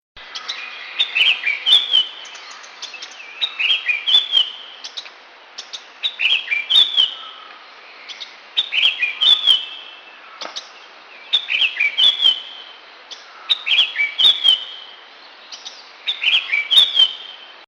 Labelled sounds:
White-browed Scrub Robin (Cercotrichas leucophrys)
- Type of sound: song
- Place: Lake Baringo cliffs, Kenya
- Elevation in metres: 1018
- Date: 2010-12-10 06:34